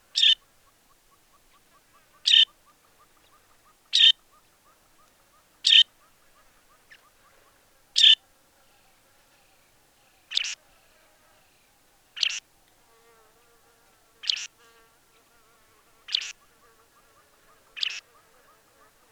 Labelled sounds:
Great Grey Shrike (Lanius excubitor)
- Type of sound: song